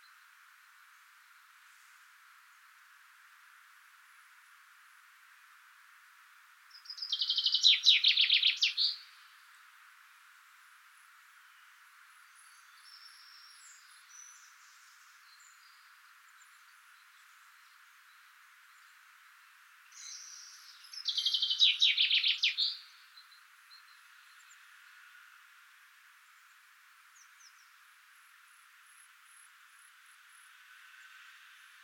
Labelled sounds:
Common Chaffinch (Fringilla coelebs)
- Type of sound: song